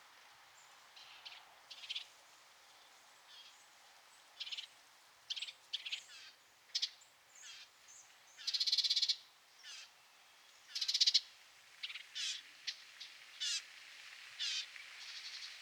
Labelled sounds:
Melodious Warbler (Hippolais polyglotta)
- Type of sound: alarm call, begging call
- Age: adult, juvenile
- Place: Arrondissement de Montbard (near Chassey), Côte-d'Or, Bourgogne-Franche-Comté, France
- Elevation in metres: 340
- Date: 2023-07-31 08:00
- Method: in the hand